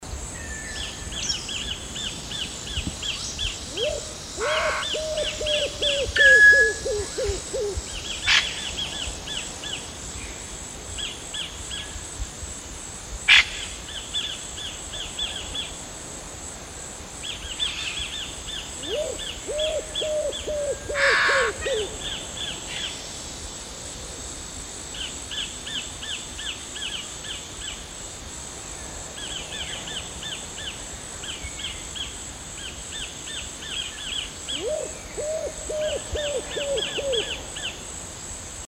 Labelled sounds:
Island Imperial Pigeon (Ducula pistrinaria)
- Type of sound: song
- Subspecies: pistrinaria
- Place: Ranongga, Western Province, Solomon Islands
- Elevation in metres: 150
- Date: 2006-12-15 06:30
- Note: Not seen. Tape ref. B 357-368